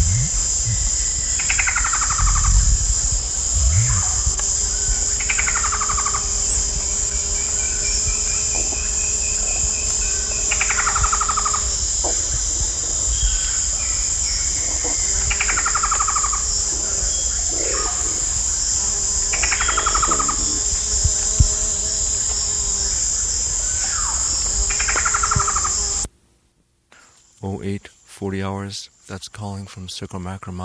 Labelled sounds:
Manu Antbird (Cercomacra manu)
- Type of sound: call